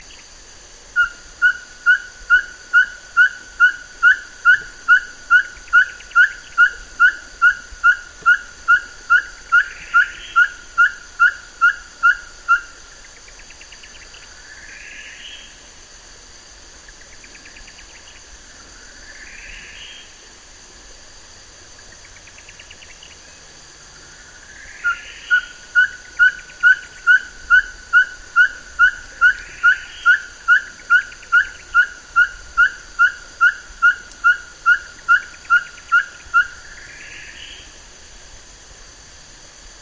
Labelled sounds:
Ferruginous Pygmy Owl (Glaucidium brasilianum)
- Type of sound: song
- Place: canyon del sabino Santa María Tecomavaca, Santa María Tecomavaca, Oaxaca, Mexico
- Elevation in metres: 650
- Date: 2017-08-26 06:30
- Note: widltronics mono amplified Tascam DR 05